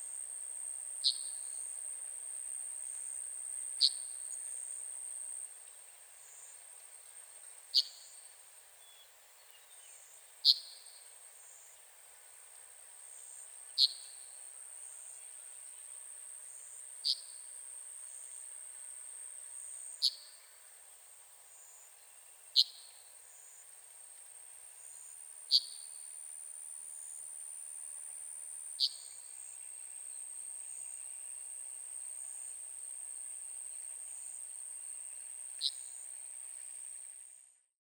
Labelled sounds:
Eastern Meadowlark (Sturnella magna)
- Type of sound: call